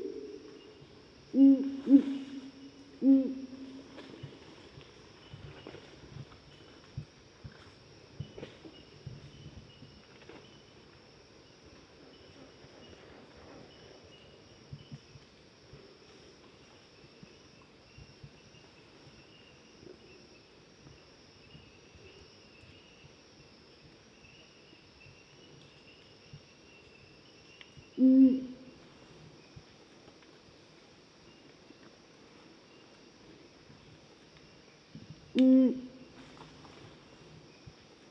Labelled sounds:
Vermiculated Fishing Owl (Scotopelia bouvieri)